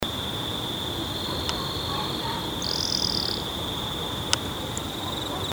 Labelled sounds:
Sickle-winged Nightjar (Eleothreptus anomalus)
- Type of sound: song
- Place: Sao Jose dos Pinhais, Brazil
- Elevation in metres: 900
- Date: 2002-07-02 18:20
- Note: large patch of grassland in fazenda surrounded by roads, airport, factories etc. on outskirts of São José dos Pinhais